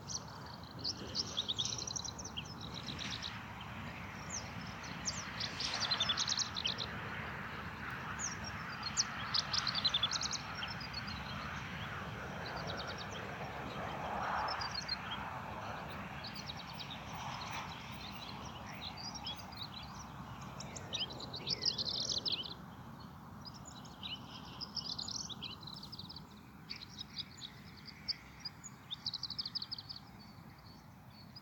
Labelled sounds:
Horsfield's Bush Lark (Mirafra javanica)
- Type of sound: dawn song